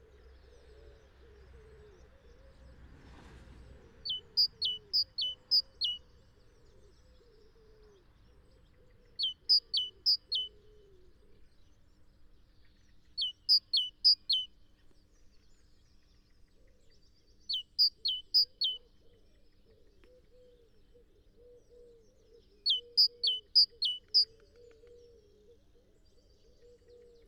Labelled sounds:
Great Tit (Parus major)
- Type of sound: song